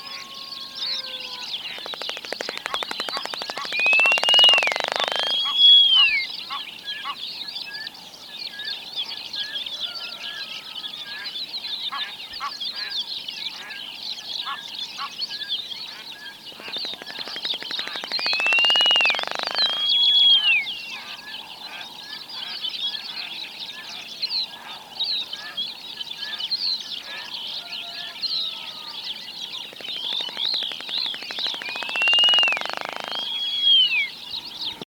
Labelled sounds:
Cape Clapper Lark (Mirafra apiata)
- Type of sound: song